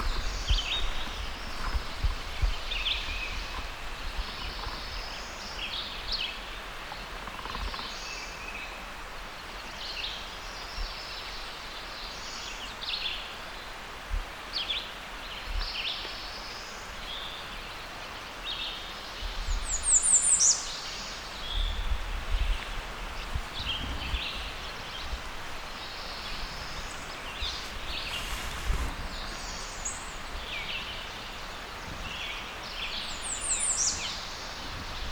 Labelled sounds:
American Redstart (Setophaga ruticilla)
- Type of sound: song